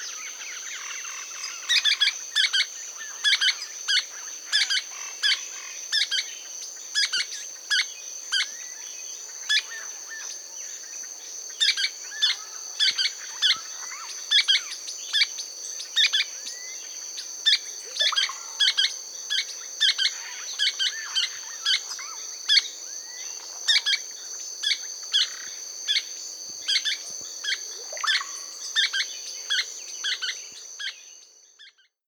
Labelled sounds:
Rusty-backed Spinetail (Cranioleuca vulpina)
- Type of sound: call